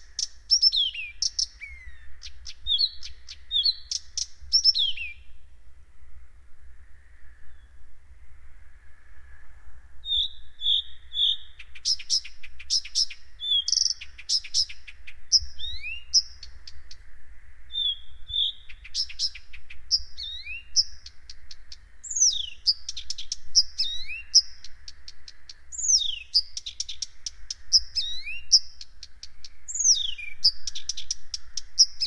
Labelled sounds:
Blyth's Reed Warbler (Acrocephalus dumetorum)